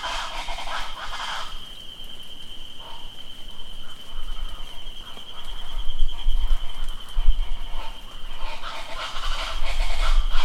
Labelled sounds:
Colombian Chachalaca (Ortalis columbiana)
- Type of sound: song